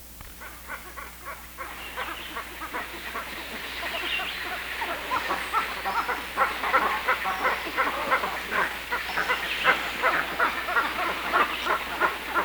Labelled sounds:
Boat-billed Heron (Cochlearius cochlearius)
- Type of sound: call
- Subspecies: cochlearius
- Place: Finca La Bretaña, Vereda Guaracuara, San Luis de Palenque, Casanare, Colombia
- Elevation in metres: 190
- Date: 2012-07-08 11:00
- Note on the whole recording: 100 aves en colonia reproductiva en bosque de galeria.Reference:OHMJPLDA200